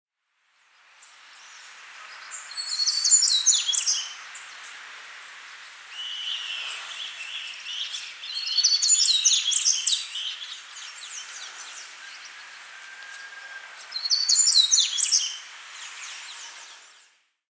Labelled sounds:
Yellow-bellied Seedeater (Sporophila nigricollis)
- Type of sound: song
- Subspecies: nigricollis
- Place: Ibagué, Tolima, Colombia
- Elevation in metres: 1000
- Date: 2020-04-03 06:17